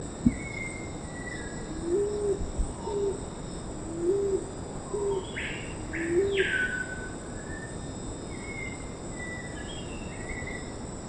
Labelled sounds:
Scaled Pigeon (Patagioenas speciosa)
- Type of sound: song
- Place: Roura, Crique Saint-Georges, French Guiana
- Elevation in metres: 10
- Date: 2019-02-02 11:00